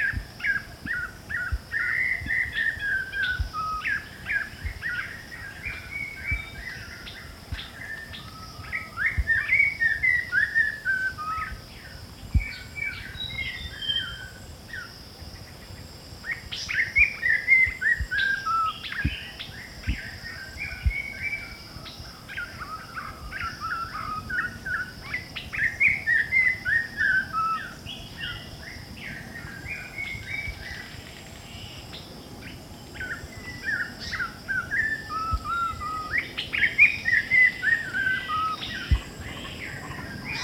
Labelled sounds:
Grey-headed Bristlebill (Bleda canicapillus)
- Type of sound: song